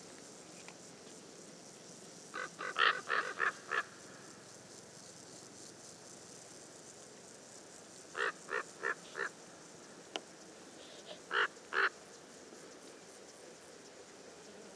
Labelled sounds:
Northern Raven (Corvus corax)
- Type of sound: flight call
- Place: Oberhavel (near Stechlin), Brandenburg, Germany
- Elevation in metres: 70
- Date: 2021-08-03 11:30
- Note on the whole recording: the two raven flew around me while calling; about 30 to 100m away; Tascam DR-100 MKiii + 40cm parabola; wav: 48 kHz 24 bit; 1m30s; mp3: 320 kbps; HP 200 Hz 12 dB; 1m30s